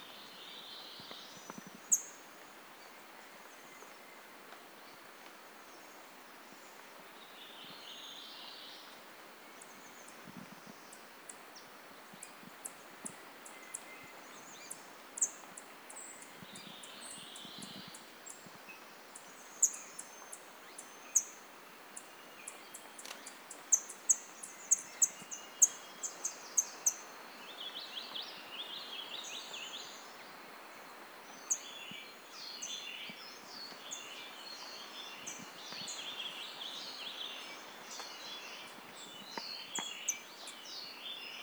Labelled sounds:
Flame-faced Tanager (Tangara parzudakii)
- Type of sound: call